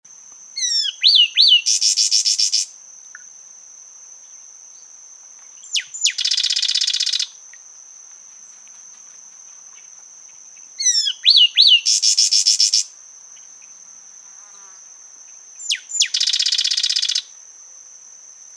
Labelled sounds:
Zapata Wren (Ferminia cerverai)
- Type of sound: song
- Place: La Turba, Cienaga de Zapata, Matanzas, Cuba
- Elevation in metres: 10
- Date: 2015-04-10